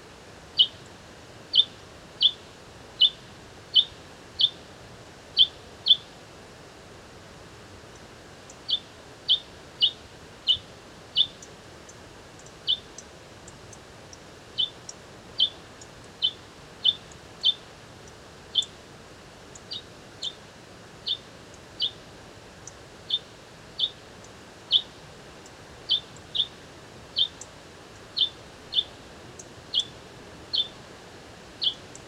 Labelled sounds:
Brown-flanked Bush Warbler (Horornis fortipes)
- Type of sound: call
- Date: 2019-07-06 6:02